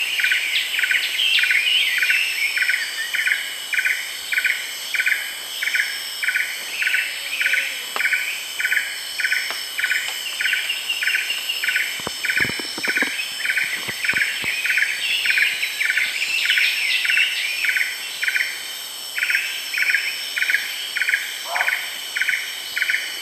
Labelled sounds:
Blue-eared Barbet (Psilopogon duvaucelii)
- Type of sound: song
- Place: Ulu Temburong, Temburong, Brunei
- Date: 2021-06-05 08:25